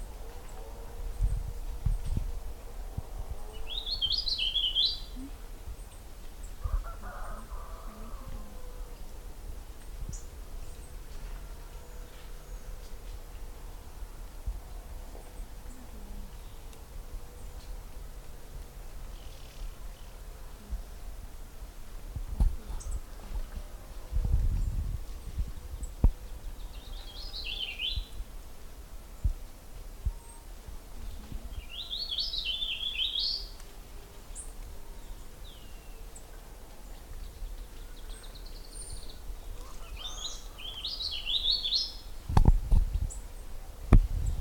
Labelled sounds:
Brown-capped Vireo (Vireo leucophrys)